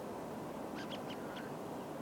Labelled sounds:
Ring Ouzel (Turdus torquatus)
- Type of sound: call, flight call
- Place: Les 3 mares, Saclay, Essonne, Île-de-France, France
- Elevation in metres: 150
- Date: 2021-04-21 04:30